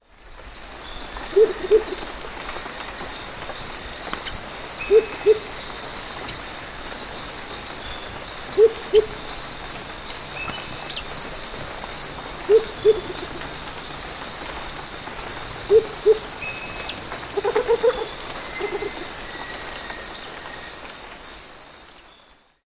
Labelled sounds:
Lesson's Motmot (Momotus lessonii)
- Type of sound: flight call, song
- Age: adult
- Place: Esquinas Rainforest Lodge, La Gamba, Puntarenas, Costa Rica
- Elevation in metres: 90
- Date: 2023-07-03 05:07
- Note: Vocalizations from two individuals. The last series was given in flight